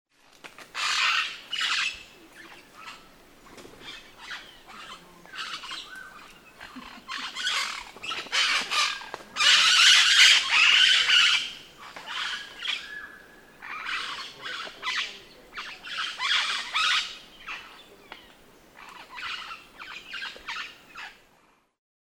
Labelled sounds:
White-capped Parrot (Pionus seniloides)
- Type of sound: call, calls
- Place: Napo: 'Cabañas San Isidro', 1-2 km SW Cosanga, Ecuador
- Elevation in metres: 2050